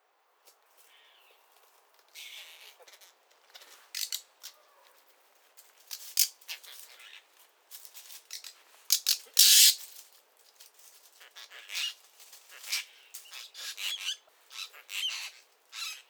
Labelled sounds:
Apostlebird (Struthidea cinerea)
- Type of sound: call
- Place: Morgan, Mid Murray Council, South Australia, Australia
- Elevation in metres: 40
- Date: 2023-02-19 13:55
- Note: A family party foraged on the ground on the lawns of a small open parkland. Very conspicuous and unafraid of human presence with birds walking up close to the observers. Birds active with much calling , foraging and preening taking place. Post edits: high pass filter 250hrtz 12db and Normalization -3db